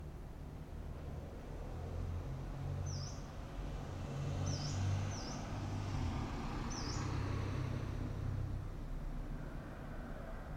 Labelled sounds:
Yellow-browed Warbler (Phylloscopus inornatus)
- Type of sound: nocturnal flight call
- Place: Bremerhaven, Bremen, Germany
- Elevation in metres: 10
- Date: 2020-09-22 05:45